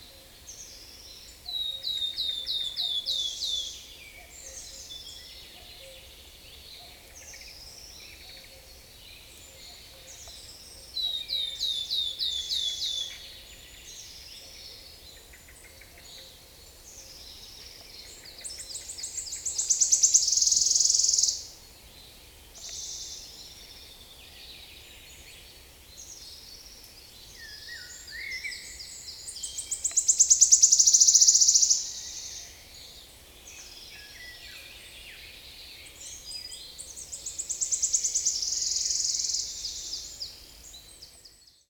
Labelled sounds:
Wood Warbler (Phylloscopus sibilatrix)
- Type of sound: song